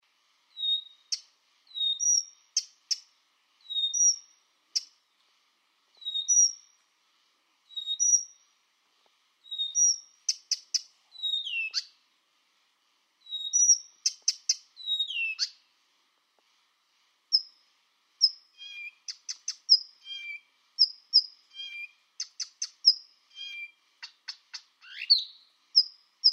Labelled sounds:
Blyth's Reed Warbler (Acrocephalus dumetorum)
- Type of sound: song
- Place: Praulienas pagasts, Madona Municipality, Latvia
- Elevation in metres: 90
- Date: 2020-06-25 00:30